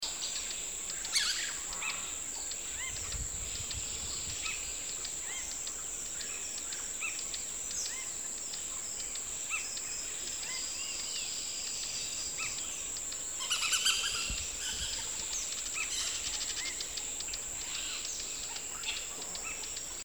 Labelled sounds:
Painted Parakeet (Pyrrhura picta)
- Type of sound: call, flight call
- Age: adult
- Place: Mucajaí, Roraima, Brazil
- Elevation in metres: 280
- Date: 2022-01-13 09:01